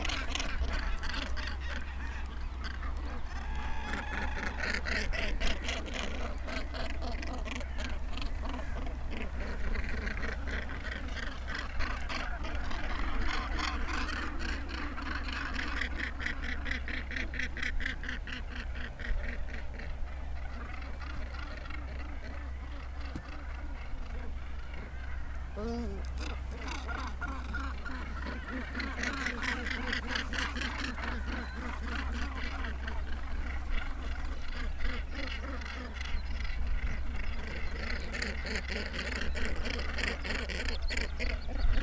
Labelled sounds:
Northern Gannet (Morus bassanus)
- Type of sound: call, flight call
- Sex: female, male
- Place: Bempton Cliffs, Flamborough Head, Northumberland, United Kingdom
- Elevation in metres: 40
- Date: 2014-06-21 07:24
- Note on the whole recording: Gannet calls ... RSPB Bempton Cliffs ... not filtered ... open lavalier mics on the end of a fishing net landing pole ... windblast ... birds on cliff edge loafing away from colony